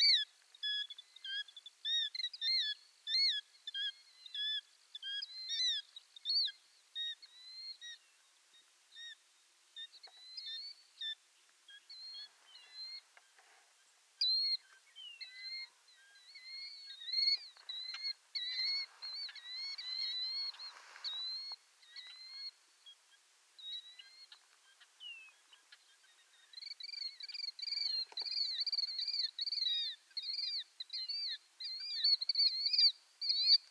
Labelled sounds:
Killdeer (Charadrius vociferus)
- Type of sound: call